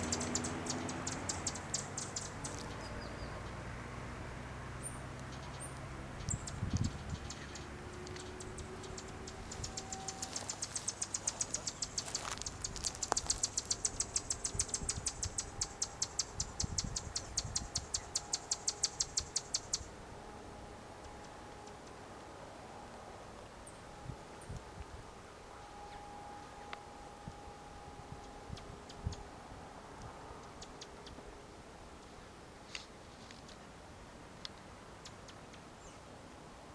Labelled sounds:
Stripe-headed Sparrow (Peucaea ruficauda)
- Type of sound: call
- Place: Zacapa, Guatemala
- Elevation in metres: 220
- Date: 2015-09-19 09:30